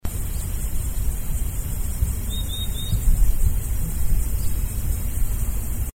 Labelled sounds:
Purple-throated Euphonia (Euphonia chlorotica)
- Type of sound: song
- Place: FLONA da Ipanema, Ipero, Brazil
- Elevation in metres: 550
- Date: 2011-02-17 08:00
- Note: FNJV 30292